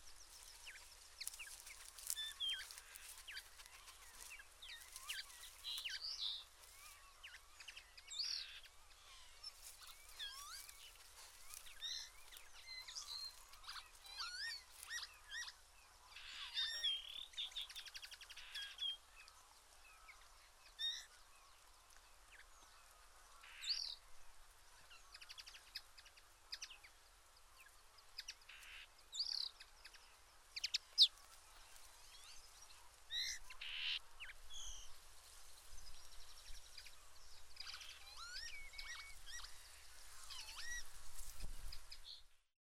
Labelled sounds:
Common Linnet (Linaria cannabina)
- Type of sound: song